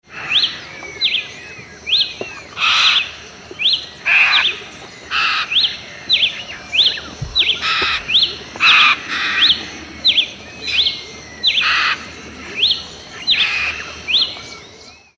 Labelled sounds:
Red-capped Cardinal (Paroaria gularis)
- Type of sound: song
- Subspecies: gularis
- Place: Orellana: Laguna Añangu ('Napo Wildlife Center'), s-bank Río Napo, Ecuador
- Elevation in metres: 230
- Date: 1995-12-12